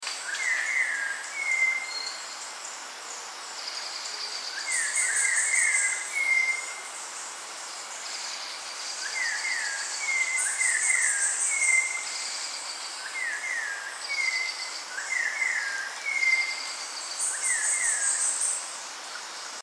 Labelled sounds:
Zamboanga Bulbul (Hypsipetes rufigularis)
- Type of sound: song
- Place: Mindanao; Zamboanga, Intake, Philippines
- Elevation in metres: 70
- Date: 2009-12-08